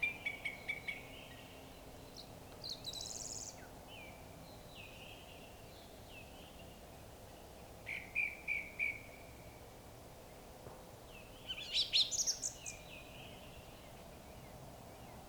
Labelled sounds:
Song Thrush (Turdus philomelos)
- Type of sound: song